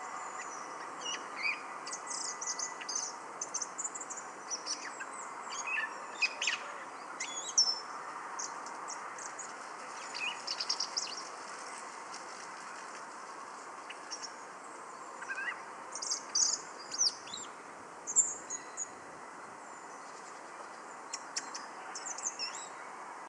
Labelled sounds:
Song Thrush (Turdus philomelos)
- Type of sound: song